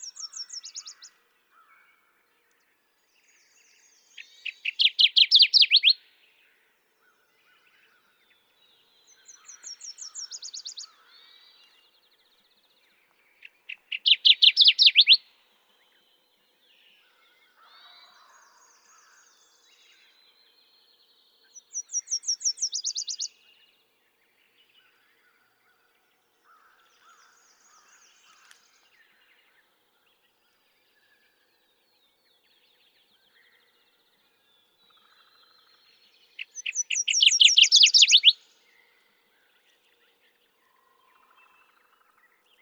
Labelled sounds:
Kirtland's Warbler (Setophaga kirtlandii)
- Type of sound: song